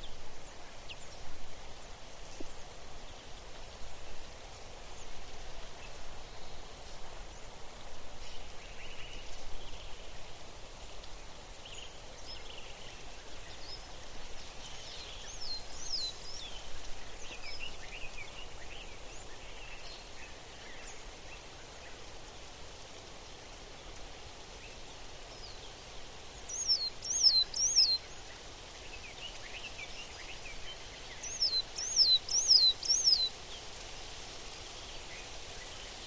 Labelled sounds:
Golden-breasted Bunting (Emberiza flaviventris)
- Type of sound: song